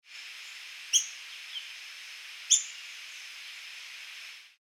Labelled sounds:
Montane Foliage-gleaner (Anabacerthia striaticollis)
- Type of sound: call
- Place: Cock-of-the-Rock Lodge, San Pedro, Pilcopata Road, Dpto. Cusco, Peru
- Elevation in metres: 1400
- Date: 2016-12-24